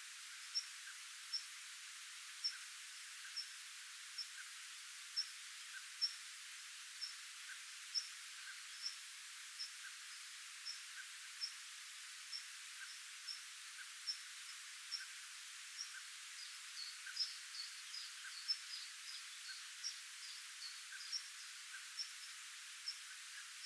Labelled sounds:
Black Redstart (Phoenicurus ochruros)
- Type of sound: alarm call